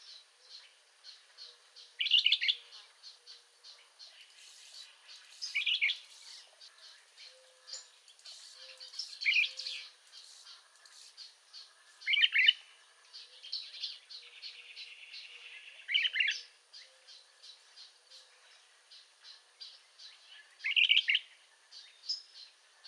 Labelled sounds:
Crissal Thrasher (Toxostoma crissale)
- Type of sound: call